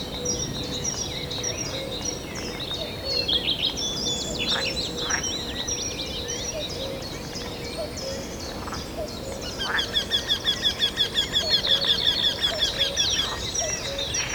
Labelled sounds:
Eurasian Wryneck (Jynx torquilla)
- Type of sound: song